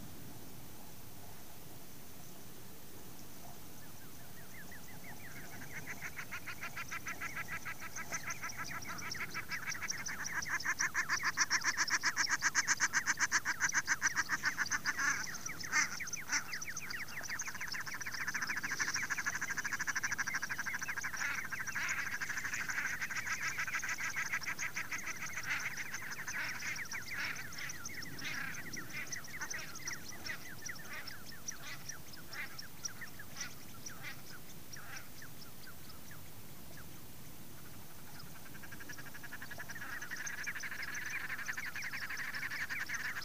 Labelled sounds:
Common Shelduck (Tadorna tadorna)
- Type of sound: nocturnal flight call
- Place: Coddstown, Wexford, County Wexford, Ireland
- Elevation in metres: 0
- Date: 2022-04-19 02:00